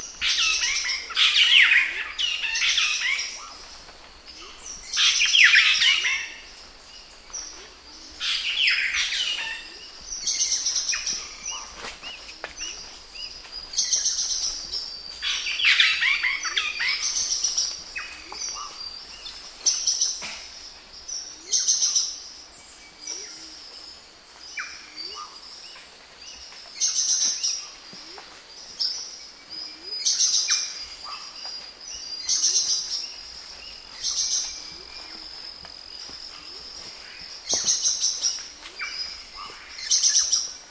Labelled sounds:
Malia (Malia grata)
- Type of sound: call
- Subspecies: recondita
- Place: Gunung Ambang, Sulawesi, Indonesia
- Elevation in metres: 1300
- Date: 2013-09-24 09:00
- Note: Several birds moving through the canopy